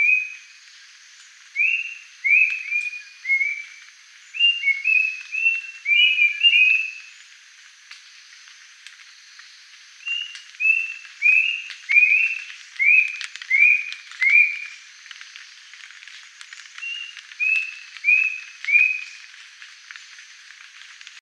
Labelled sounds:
Rusty-breasted Cuckoo (Cacomantis sepulcralis)
- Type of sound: song